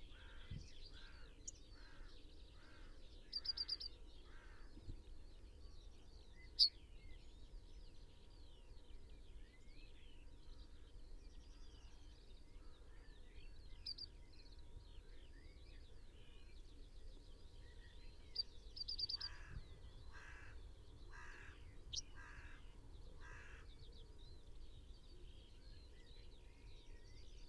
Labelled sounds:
Yellowhammer (Emberiza citrinella)
- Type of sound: call